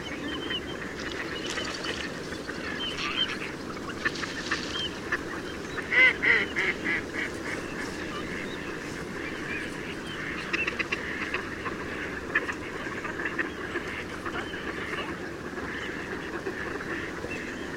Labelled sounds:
Mallard (Anas platyrhynchos)
- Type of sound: call